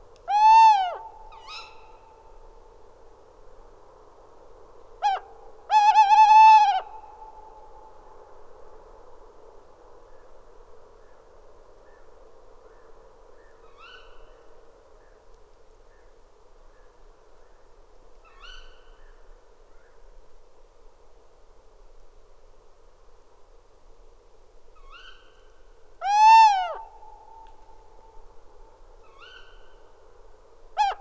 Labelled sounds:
Tawny Owl (Strix aluco)